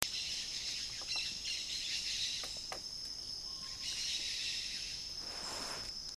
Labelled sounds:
Cobalt-winged Parakeet (Brotogeris cyanoptera)
- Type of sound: flock passing over
- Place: Explorer's Inn, Tambopata, Peru
- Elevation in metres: 100